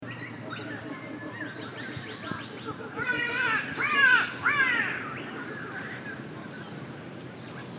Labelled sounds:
Flores Crow (Corvus florensis)
- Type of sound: flight call
- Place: Kisol, Flores, Indonesia
- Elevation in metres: 160
- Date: 2012-08-13 09:30
- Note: Seen briefly, this call probably made in flight